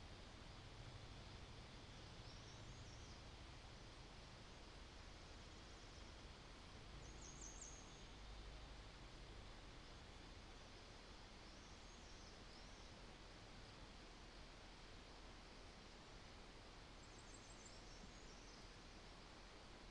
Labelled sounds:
Grey Wagtail (Motacilla cinerea)
- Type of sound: song